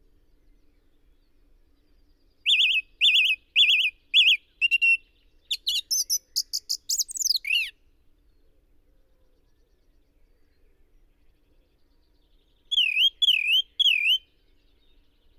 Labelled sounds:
Song Thrush (Turdus philomelos)
- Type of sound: song